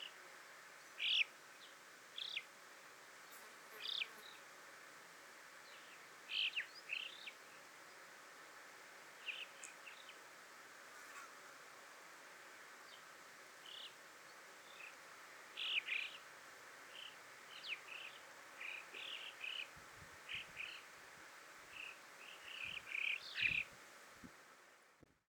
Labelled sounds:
Alpine Chough (Pyrrhocorax graculus)
- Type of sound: call